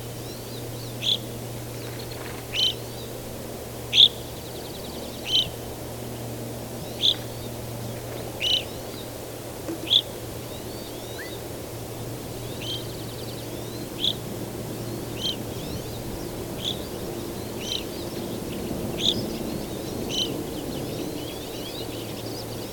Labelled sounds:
Evening Grosbeak (Hesperiphona vespertina)